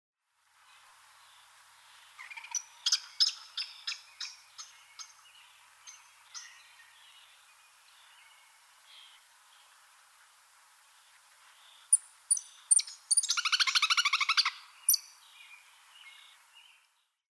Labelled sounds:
Lewis's Woodpecker (Melanerpes lewis)
- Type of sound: call
- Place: National Bison Range, Dixon, Montana, United States
- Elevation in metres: 1300
- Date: 2011-06-04 07:33